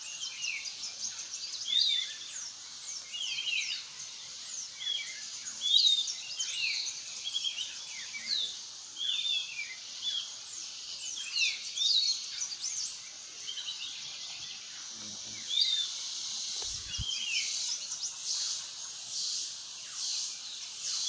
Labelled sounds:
Piratic Flycatcher (Legatus leucophaius)
- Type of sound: song